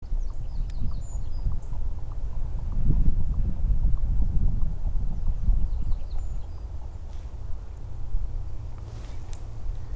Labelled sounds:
Jack Snipe (Lymnocryptes minimus)
- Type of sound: song
- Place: Noyabrsk, Gorod Noyabr'sk, Yamalo-Nenetskiy, Russian Federation
- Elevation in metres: 90
- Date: 2018-06-04 08:00